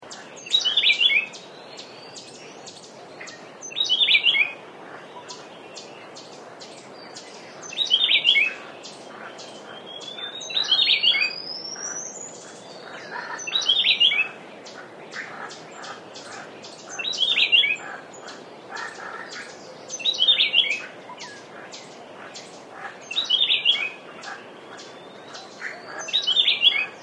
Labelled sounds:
Grey-breasted Wood Wren (Henicorhina leucophrys)
- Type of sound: song
- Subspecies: boliviana
- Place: Miguelito, Cochabamba, Bolivia
- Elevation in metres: 1400
- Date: 1992-09-09 6:35
- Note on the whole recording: Inside secondary forest